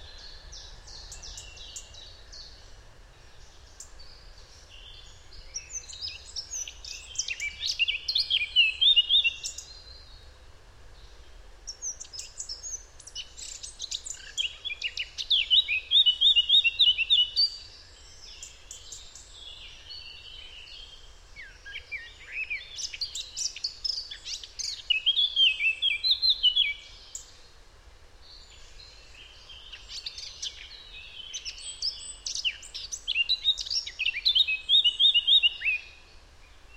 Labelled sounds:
Eurasian Blackcap (Sylvia atricapilla)
- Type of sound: call